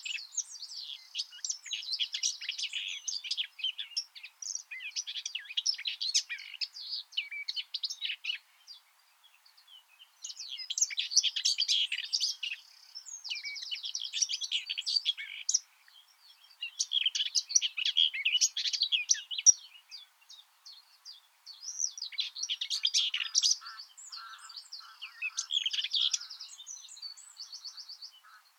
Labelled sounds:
Common Whitethroat (Curruca communis)
- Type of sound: song